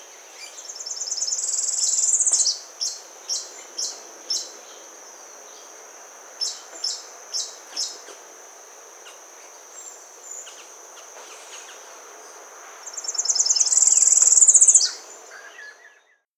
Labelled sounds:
Tropical Parula (Setophaga pitiayumi)
- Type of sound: song
- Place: Septimo Paraiso, Mindo, Pichincha, Ecuador
- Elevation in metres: 1400
- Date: 2017-09-23 09:30